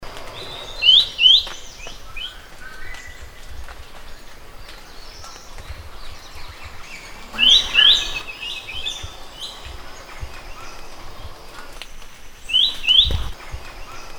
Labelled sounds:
Buff-breasted Babbler (Pellorneum tickelli)
- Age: adult
- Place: Panbang, Bhutan
- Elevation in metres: 600
- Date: 2019-11-01 09:30
- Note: The first record for Bhutan at 600m